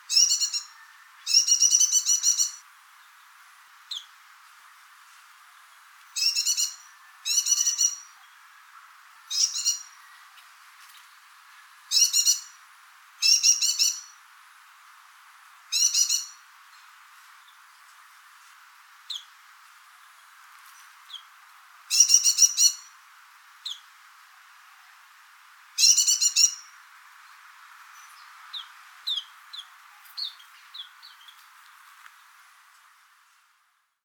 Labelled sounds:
Swinhoe's White-eye (Zosterops simplex)
- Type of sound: call